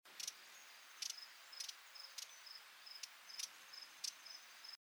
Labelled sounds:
Broad-billed Hummingbird (Cynanthus latirostris)
- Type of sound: call
- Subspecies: magicus
- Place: Portal, Arizona, United States
- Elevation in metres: 1400
- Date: 2010-07-29 19:01